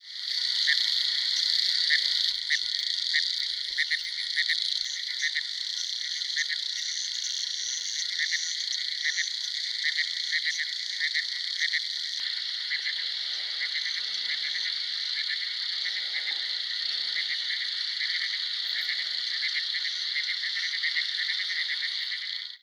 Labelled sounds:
Tornier's Frog (Litoria tornieri)
- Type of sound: advertisement call
- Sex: male
- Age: adult
- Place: Kakadu, West Arnhem Region, Northern Territory, Australia
- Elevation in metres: 10
- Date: 2024-01-04 21:15
- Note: Recording filtered somewhat to reduce the calls of the very loud Crinia remota throughout